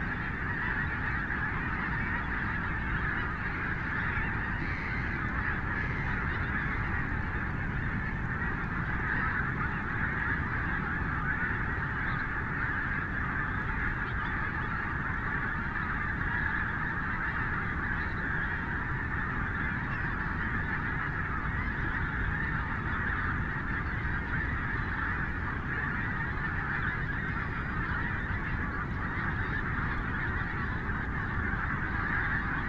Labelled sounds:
Pink-footed Goose (Anser brachyrhynchus)